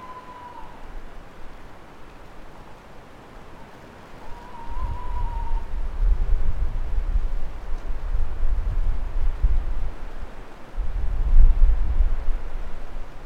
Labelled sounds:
Tawny Owl (Strix aluco)
- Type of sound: song